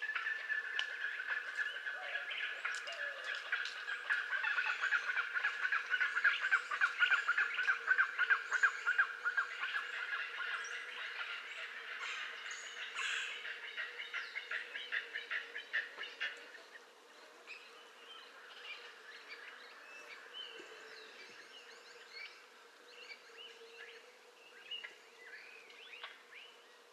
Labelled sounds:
Rufous-bellied Chachalaca (Ortalis wagleri)
- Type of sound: call